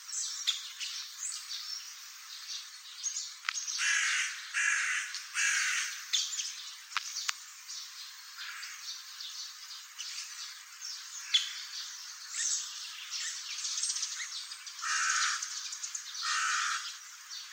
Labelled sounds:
Syrian Woodpecker (Dendrocopos syriacus)
- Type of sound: begging call, call
- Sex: male
- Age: adult, juvenile
- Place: Đakovo, Općina Đakovo, Osječko-baranjska županija, Croatia
- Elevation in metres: 100
- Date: 2021-06-26 08:30
- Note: Adult male and a juvenile bird follwing the adult and being fed (0:12)